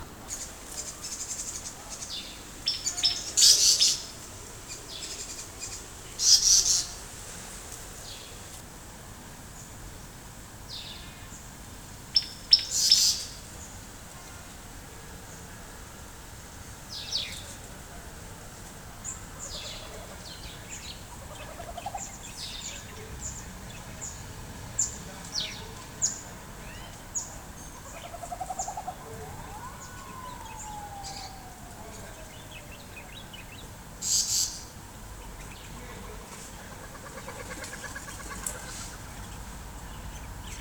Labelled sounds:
African Paradise Flycatcher (Terpsiphone viridis)
- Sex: female
- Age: adult
- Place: Gwarinpa Estate, Abuja, Federal Capital Territory, Nigeria
- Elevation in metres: 460
- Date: 2021-07-19 16:30
- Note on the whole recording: Starting at 1:00 a group of 4 individuals moving rapidly and agitatedly in a leafy tree canopy, in pairs during the vocalization. All were predominantly rufuous colored and without the characteristic breeding male long tail